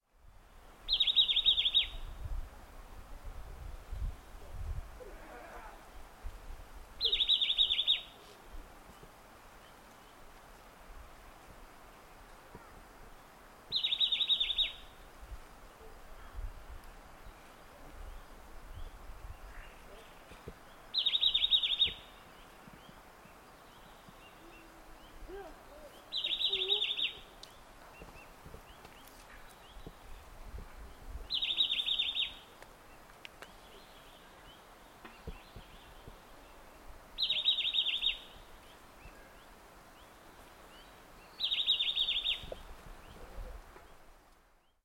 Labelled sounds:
Chin Hills Wren-Babbler (Spelaeornis oatesi)
- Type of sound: song
- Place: Kanpetlet, Mindat, Chin State, Myanmar
- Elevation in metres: 1800
- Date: 2016-03-31 18:00
- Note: Same individual as XC313827